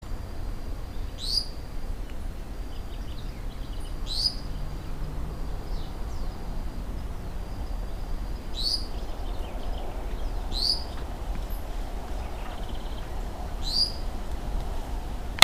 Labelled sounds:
Yellow-olive Flatbill (Tolmomyias sulphurescens)
- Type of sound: song
- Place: Botucatu, São Paulo, Brazil
- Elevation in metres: 850
- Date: 2016-06-25 04:30